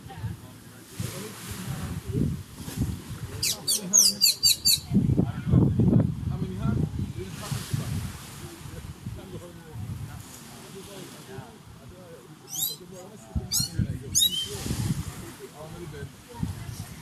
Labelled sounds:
Carib Grackle (Quiscalus lugubris)
- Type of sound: call, song
- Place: Belmont Beach, Union Island, Grenadines, St Vincent & Grenadines
- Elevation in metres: 2
- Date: 2018-06-01 13:30
- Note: Song amplified and filtered. Males singing Recorded with a Huaweii Mate 10 lite cellphone People and Tropical Mockingbirds in the background